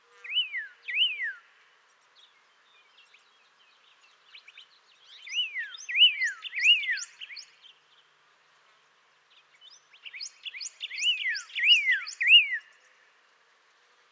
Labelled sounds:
Pyrrhuloxia (Cardinalis sinuatus)
- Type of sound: song